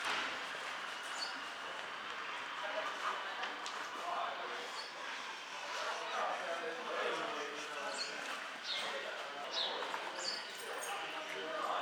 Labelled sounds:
Italian Sparrow (Passer italiae)
- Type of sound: song
- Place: Pianottoli-Caldarello, Corse-du-Sud, Corse, France
- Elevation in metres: 80
- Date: 2019-04-09 14:30